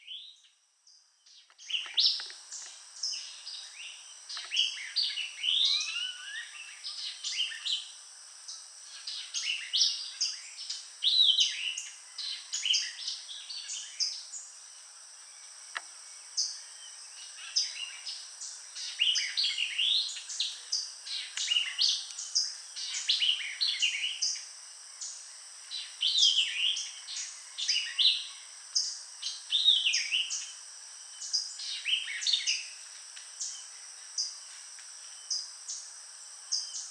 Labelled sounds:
White-eyed Vireo (Vireo griseus)
- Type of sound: song
- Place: Parque Yaguarundi, Mexico
- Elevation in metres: 40
- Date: 2023-02-26 08:18
- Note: not 100% sure